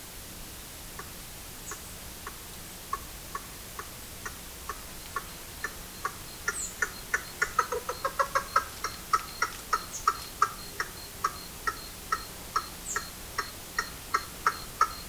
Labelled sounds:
Andean Motmot (Momotus aequatorialis)
- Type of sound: call
- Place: Bremen-Cuchillas, Vereda Cruces, Filandia, Quindío, Colombia
- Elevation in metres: 1890
- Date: 2009-06-16 06:00
- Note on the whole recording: PJCC004B_1227